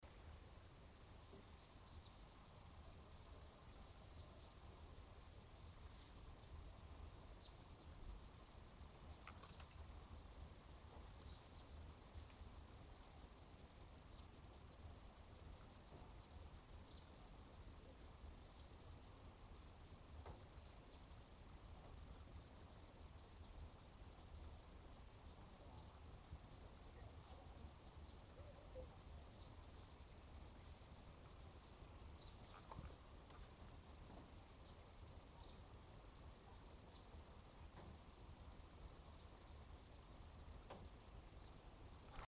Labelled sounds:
Blue-fronted Redstart (Phoenicurus frontalis)
- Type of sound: call, song
- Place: sattal uttrakhand, India
- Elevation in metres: 1300
- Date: 2017-01-03 09:57